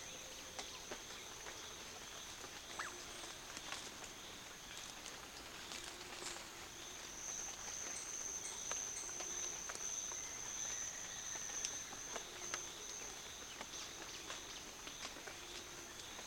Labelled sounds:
Salvin's Curassow (Mitu salvini)
- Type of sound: call